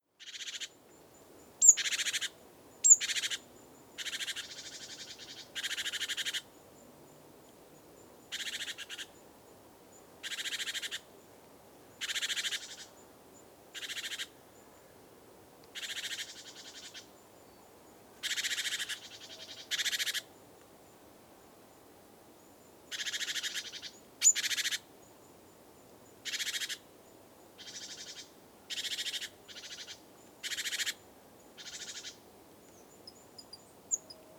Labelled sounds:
Great Tit (Parus major)
- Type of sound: alarm call, call
- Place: Gmina Wyry (near Wyry), Powiat mikołowski, Śląskie, Poland
- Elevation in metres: 260
- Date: 2020-11-07 14:12